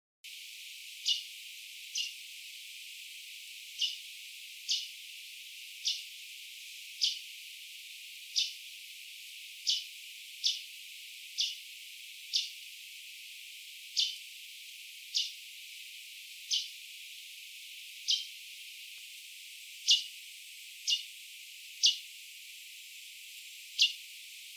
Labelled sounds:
Red Tanager (Piranga flava)
- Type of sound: call, flight call
- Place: Ubajay, Colón, Entre Ríos, Argentina
- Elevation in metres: 40
- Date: 2023-07-18 11:00